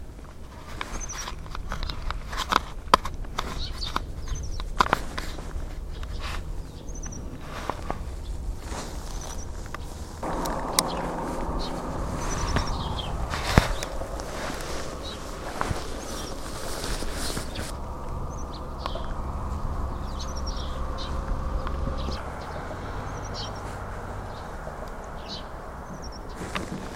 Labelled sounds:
Siberian Accentor (Prunella montanella)
- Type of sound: call
- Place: Hokkaido Prefecture (near Tsurui-mura), Hokkaidō, Japan
- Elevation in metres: 20
- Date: 2017-02-19 08:00
- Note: bird calling often, after using the playback shortly